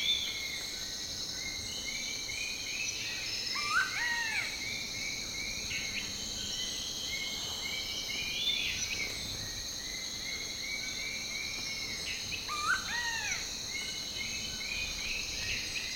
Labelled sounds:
Scaly-breasted Woodpecker (Celeus grammicus)
- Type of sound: song